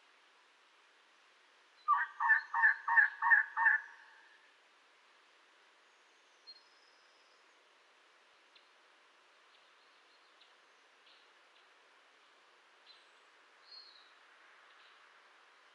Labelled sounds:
Elegant Trogon (Trogon elegans)